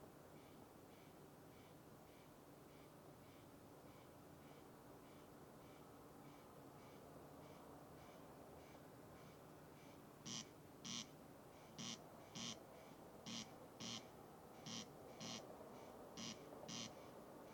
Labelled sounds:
Corn Crake (Crex crex)
- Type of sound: song
- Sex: male
- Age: adult
- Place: Gemeinde Wörschach (near Niederhofen), Liezen, Steiermark, Austria
- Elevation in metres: 650
- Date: 2023-05-31 00:30
- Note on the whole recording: There are two crex crex. First time is one with farer distance two and then is one nearer to the recorder and both are to hear